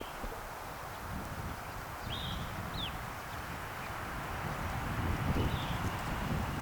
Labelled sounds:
Evening Grosbeak (Hesperiphona vespertina)
- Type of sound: call
- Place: Walton Ranger Station, Essex, Flathead County, Montana, United States
- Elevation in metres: 1100
- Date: 2017-05-13 12:56